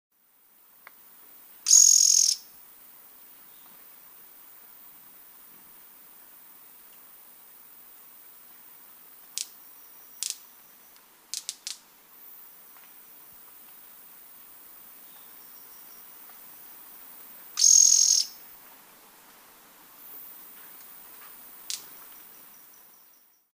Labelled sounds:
Bronze-olive Pygmy Tyrant (Pseudotriccus pelzelni)
- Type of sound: song
- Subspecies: annectens
- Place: Esmeraldas: San Vicente Alto, Cordillera de Lachas, Cotacachi-Cayapas Ecological Reserve, Ecuador
- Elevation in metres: 1750